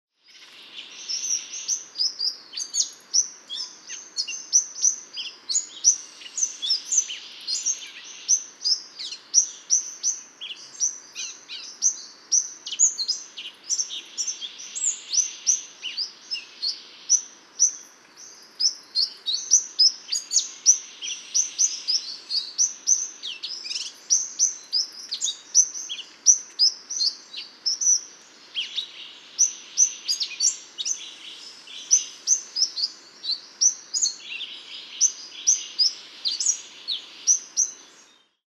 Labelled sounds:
White-tailed Crested Flycatcher (Elminia albonotata)
- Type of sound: song
- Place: Magamba forest reserve, Tanga, Tanzania
- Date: 2019-11-02 08:30